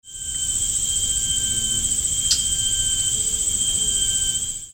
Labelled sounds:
Spectacled Spiderhunter (Arachnothera flavigaster)
- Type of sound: call
- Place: Near Lesan protected area, Berau District, East Kalimantan, Indonesia
- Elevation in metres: 315
- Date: 2007-05-23 10:30